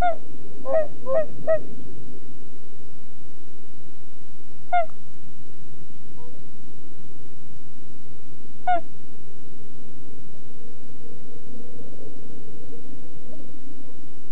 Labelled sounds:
Whooper Swan (Cygnus cygnus)
- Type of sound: call